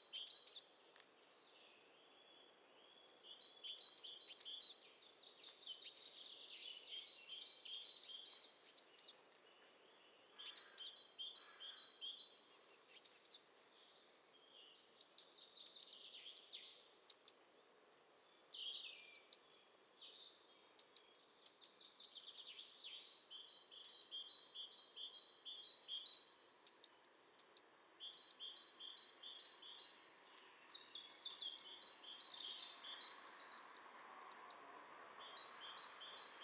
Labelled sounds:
Eurasian Blue Tit (Cyanistes caeruleus)